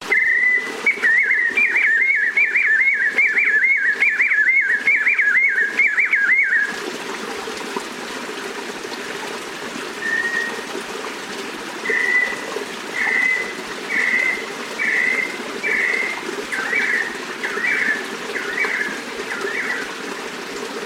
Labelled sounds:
Singing Quail (Dactylortyx thoracicus)
- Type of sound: call
- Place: Quetzal Camp, El Triunfo, Chiapas, Mexico
- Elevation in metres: 2000
- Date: 2015-01-25 09:00